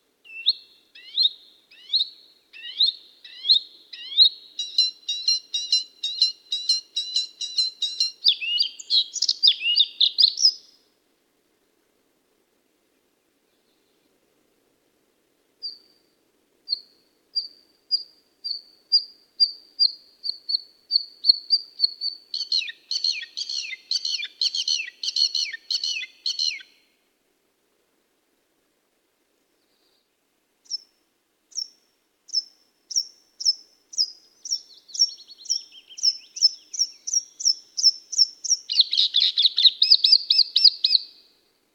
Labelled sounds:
Bluethroat (Luscinia svecica)
- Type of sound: song